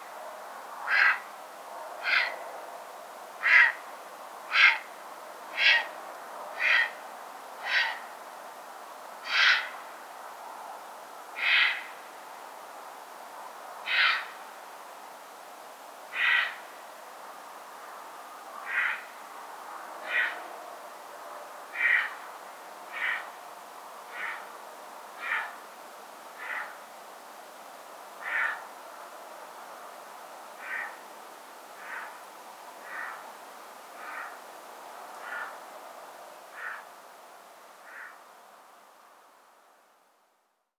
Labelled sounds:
Grey Heron (Ardea cinerea)
- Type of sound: nocturnal flight call